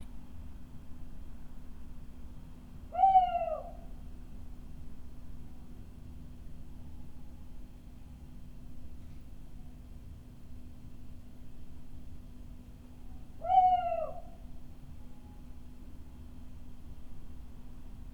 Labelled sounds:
Tawny Owl (Strix aluco)
- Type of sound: song
- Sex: male
- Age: adult
- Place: Almansil (near Faro), Loulé, Faro, Portugal
- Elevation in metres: 10
- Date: 2022-09-30 20:32